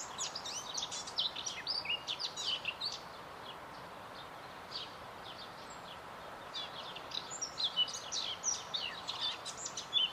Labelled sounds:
Eurasian Blackcap (Sylvia atricapilla)
- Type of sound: song